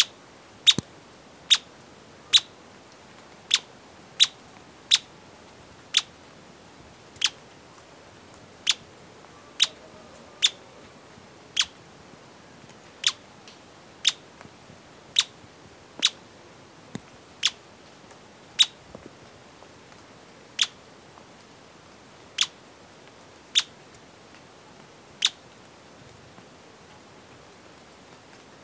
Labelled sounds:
Violet-throated Starfrontlet (Coeligena violifer)